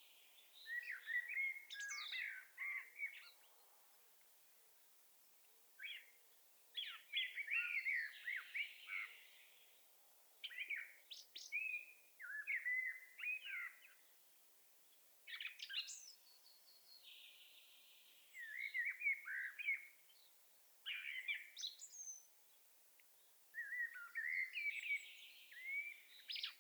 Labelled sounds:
Common Blackbird (Turdus merula)
- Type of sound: song